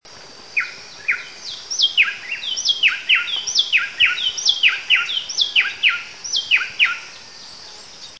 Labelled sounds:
Buff-breasted Wren (Cantorchilus leucotis)
- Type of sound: song
- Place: Mapane, Suriname
- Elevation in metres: 20
- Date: 1984-09-18